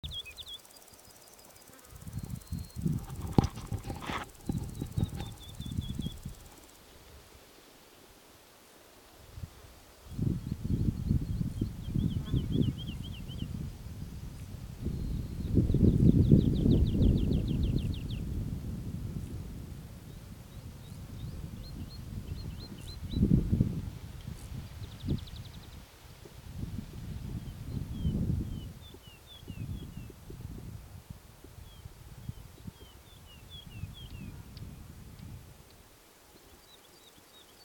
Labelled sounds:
Woodlark (Lullula arborea)
- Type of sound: song
- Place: Strängnäs Municipality, Södermanlands län, Sweden
- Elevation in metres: 20
- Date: 2020-06-24 14:53